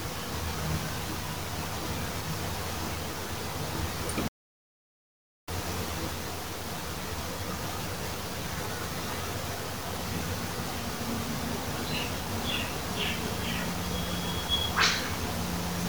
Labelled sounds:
Eastern Whipbird (Psophodes olivaceus)